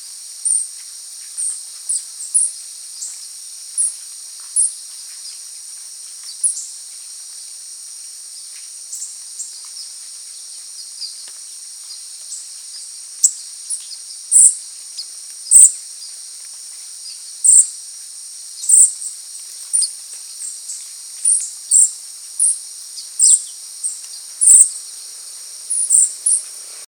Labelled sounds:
Orange-bellied Flowerpecker (Dicaeum trigonostigma)